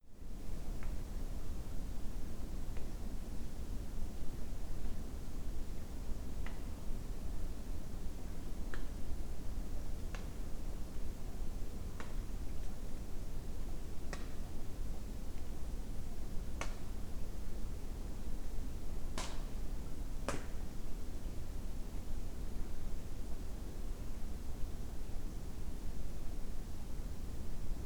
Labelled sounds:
Long-eared Owl (Asio otus)
- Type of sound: song, wing clapping
- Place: Salvezines, Aude, Occitanie, France
- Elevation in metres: 1100
- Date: 2021-02-20 20:15